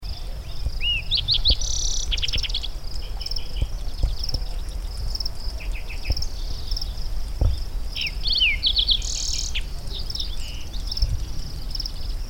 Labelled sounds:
Green-tailed Towhee (Pipilo chlorurus)
- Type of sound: song
- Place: Morefield CG, Mesa Verde Nat Park, Montezuma County, Colorado, United States
- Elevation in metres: 2300
- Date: 2014-06-02 19:55
- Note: Two strophes of song from a bird perched on a power line near campsite. Clicking sounds are from cicadas. Signal amplified a few dB